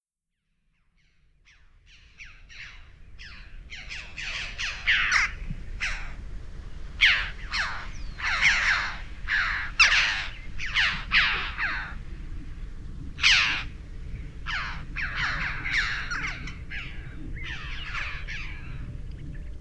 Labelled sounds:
Red-billed Chough (Pyrrhocorax pyrrhocorax)
- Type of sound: flight call
- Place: Mas de Melons, Castelldans, Spain
- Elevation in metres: 300
- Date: 2020-01-04 14:00